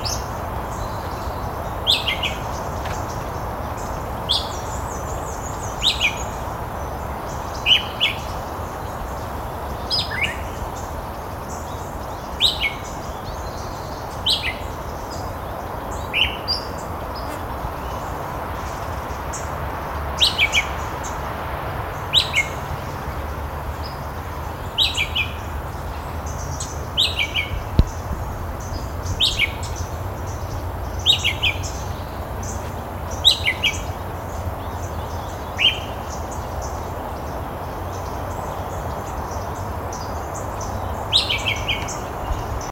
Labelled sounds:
Blue Mockingbird (Melanotis caerulescens)
- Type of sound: song